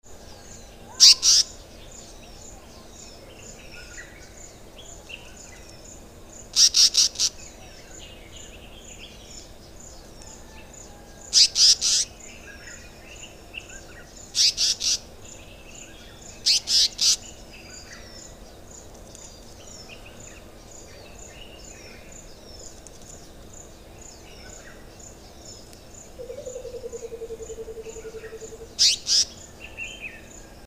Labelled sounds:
African Paradise Flycatcher (Terpsiphone viridis)
- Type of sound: Alarm or contact call
- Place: South Luangwa National Park Home, Zambia
- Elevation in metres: 510
- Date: 2006-09-20 07:30